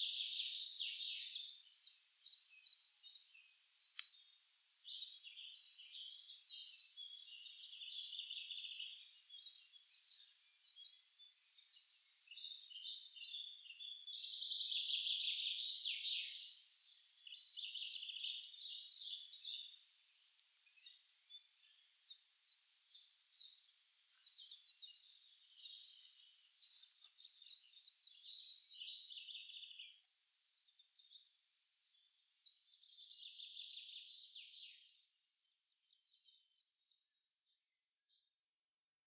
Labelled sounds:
Common Firecrest (Regulus ignicapilla)
- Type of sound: song